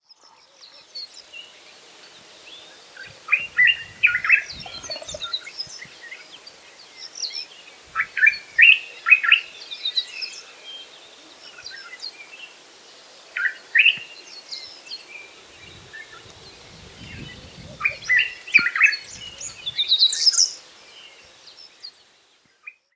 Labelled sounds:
African Red-eyed Bulbul (Pycnonotus nigricans)
- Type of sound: call
- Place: Klerksdorp, Southern DC, North West, South Africa
- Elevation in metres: 1500
- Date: 2019-04-17 06:30
- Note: Bird calling from bushes on side of hill in semi-darkness